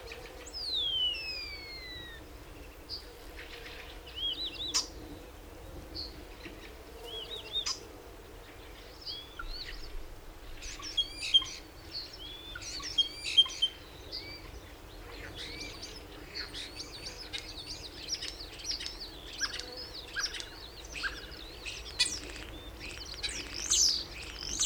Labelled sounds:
Common Starling (Sturnus vulgaris)
- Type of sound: song